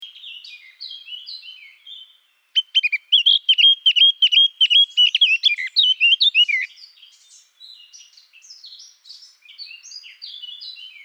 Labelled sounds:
Eurasian Blackcap (Sylvia atricapilla)
- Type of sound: imitation, song
- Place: Munich (near Garching), Upper Bavaria, Bavaria, Germany
- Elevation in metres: 480
- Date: 2014-06-17 05:30
- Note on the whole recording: same ind. as XC182134